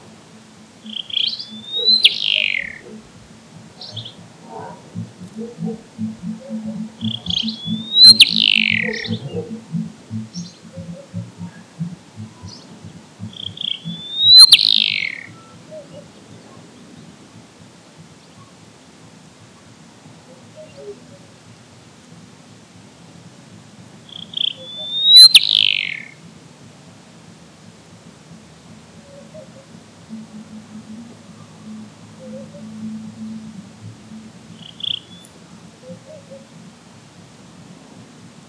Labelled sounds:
African Rock Pipit (Anthus crenatus)
- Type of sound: call
- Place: Balfour (near Greylingstad), Eastvaal District Council, Mpumalanga, South Africa
- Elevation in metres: 1700
- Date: 2015-09-06 11:30